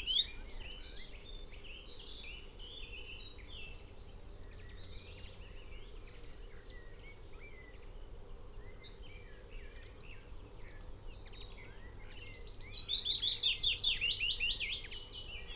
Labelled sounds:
Willow Warbler (Phylloscopus trochilus)
- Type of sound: song